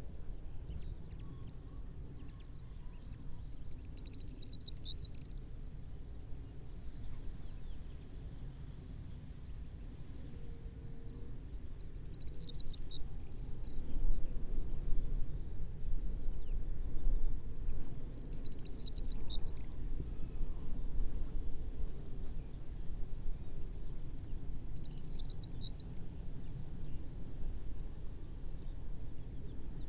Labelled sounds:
Corn Bunting (Emberiza calandra)
- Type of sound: song